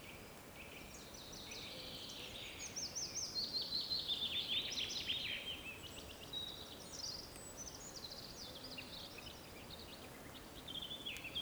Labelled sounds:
Willow Warbler (Phylloscopus trochilus)
- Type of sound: song